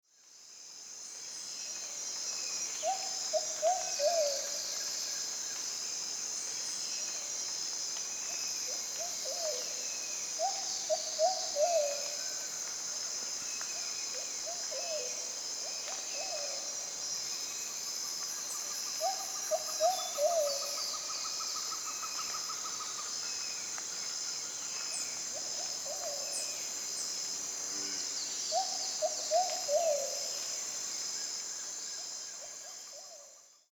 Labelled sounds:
Plumbeous Pigeon (Patagioenas plumbea)
- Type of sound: song
- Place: Régina, grande Montagne tortue Bélizon, French Guiana
- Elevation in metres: 250
- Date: 2010-09-22